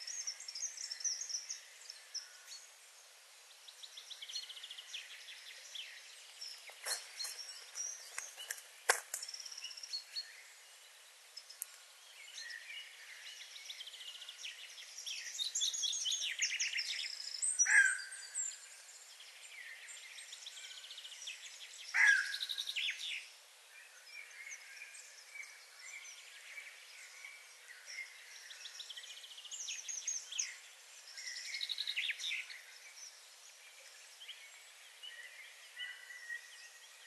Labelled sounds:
Greater Spotted Eagle (Clanga clanga)
- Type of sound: call